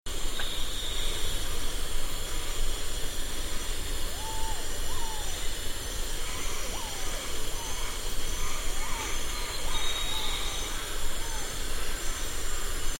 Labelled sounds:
Thick-billed Green Pigeon (Treron curvirostra)
- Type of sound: song
- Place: Linggi, Simeulue, Indonesia
- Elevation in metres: 60
- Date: 2001-11-19